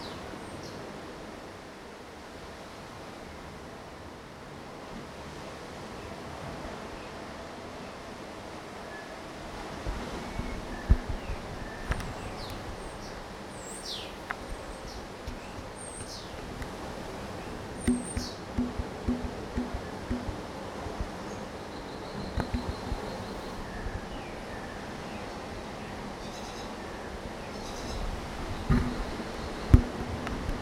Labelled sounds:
Spotless Starling (Sturnus unicolor)